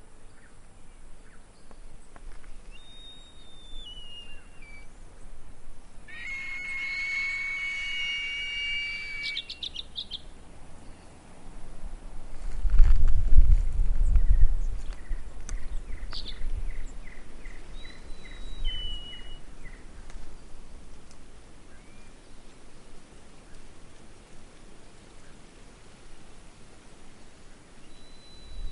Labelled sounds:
Great Black Hawk (Buteogallus urubitinga)
- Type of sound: call